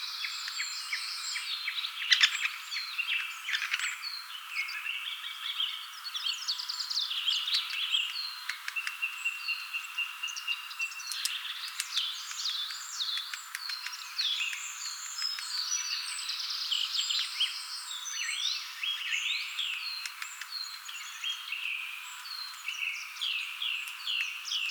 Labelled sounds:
Great Spotted Woodpecker (Dendrocopos major)
- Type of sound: alarm call, call
- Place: Augsburg, east of Siebenbrunn, Bavarian Swabia, Bavaria (Freuwe), Germany
- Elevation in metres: 500
- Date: 2014-03-18 08:30
- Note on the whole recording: "pecking-with single calls & alarm call" -- in mixed forest